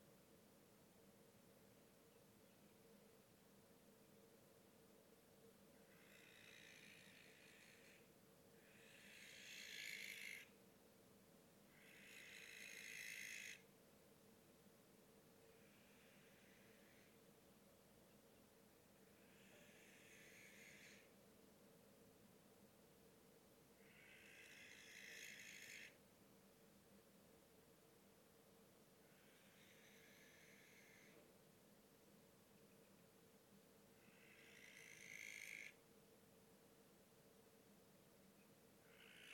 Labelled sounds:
Western Barn Owl (Tyto alba)
- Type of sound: song